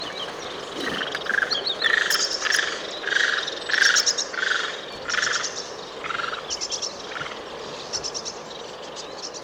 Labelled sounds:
Great Egret (Ardea alba)
- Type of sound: flight call
- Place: Arrondissement de Quimper (near Plogoff), Finistere, Brittany, France
- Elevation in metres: 0
- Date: 2024-04-18 07:30